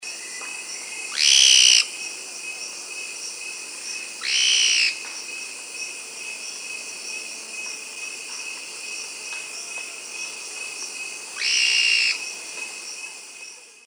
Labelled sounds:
Double-banded Pygmy Tyrant (Lophotriccus vitiosus)
- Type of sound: song
- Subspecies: congener
- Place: Reserva Extrativista Alto Juruá. Foz do Tejo, Brazil
- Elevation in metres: 230
- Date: 1999-09-26 11:05
- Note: Terra firme forest, near stream. After playback of XC97498